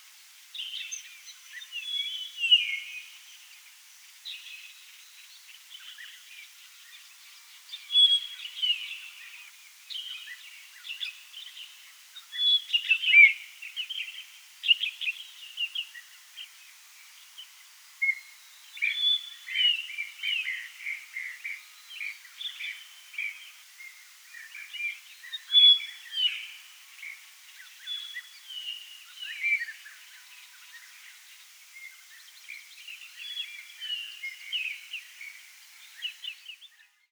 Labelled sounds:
Black-winged Cuckooshrike (Lalage melaschistos)
- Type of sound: song